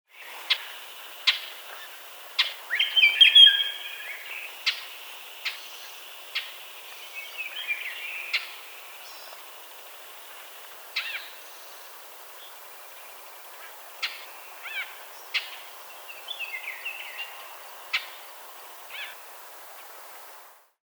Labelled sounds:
Scott's Oriole (Icterus parisorum)
- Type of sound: call, song
- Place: Laguna Meadows Trail, Big Bend National Park, Brewster Co., Texas, United States
- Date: 2011-06-18 13:16